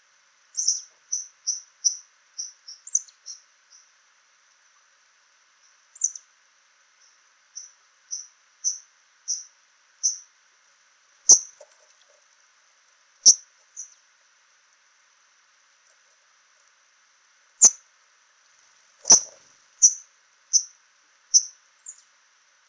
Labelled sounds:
White-throated Dipper (Cinclus cinclus)